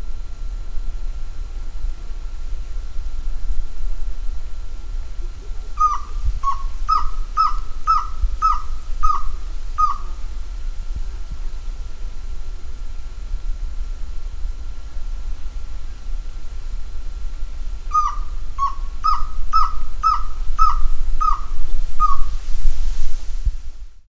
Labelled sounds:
Pale-billed Antpitta (Grallaria carrikeri)
- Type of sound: song